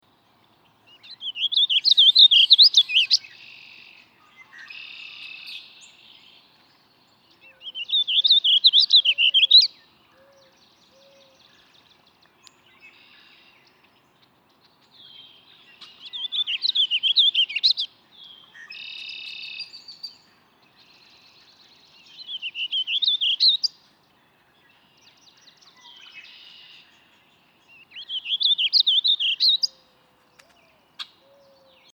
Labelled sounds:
Warbling Vireo (Vireo gilvus)
- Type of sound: song
- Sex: male
- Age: adult
- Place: Beaver Brook Great Meadow, Hollis, Hillsborough County, New Hampshire, United States
- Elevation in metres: 60
- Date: 2020-05-08 09:30